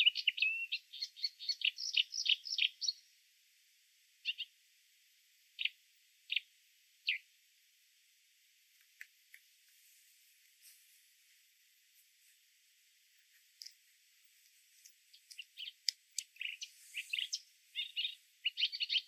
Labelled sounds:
Marsh Warbler (Acrocephalus palustris)
- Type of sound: song